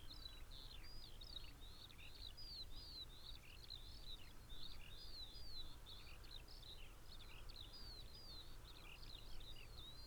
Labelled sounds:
Eurasian Skylark (Alauda arvensis)
- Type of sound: song